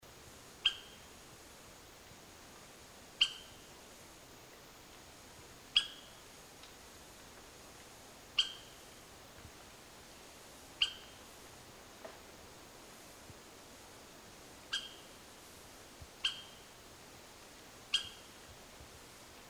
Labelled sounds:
Lineated Woodpecker (Dryocopus lineatus)
- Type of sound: call
- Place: Rio Bravo Research Area, Orange Walk Dist., Belize
- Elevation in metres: 100
- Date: 1994-02-23
- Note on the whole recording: Natural calls. Not seen (identified at the time as Piaya cayana... but reidentified years later after more experience with both spp.)